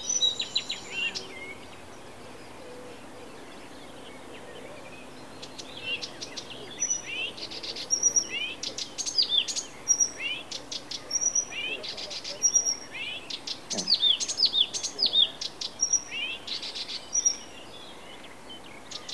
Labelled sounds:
Blyth's Reed Warbler (Acrocephalus dumetorum)